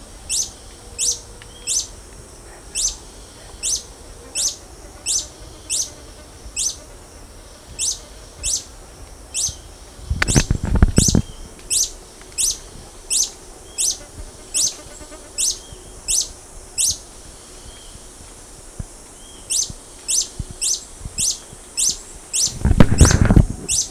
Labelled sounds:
Long-billed Hermit (Phaethornis longirostris)
- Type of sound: song